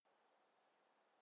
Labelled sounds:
Song Thrush (Turdus philomelos)
- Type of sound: nocturnal flight call
- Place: Reims, Marne, Grand Est, France
- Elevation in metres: 100
- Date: 2020-04-02 01:30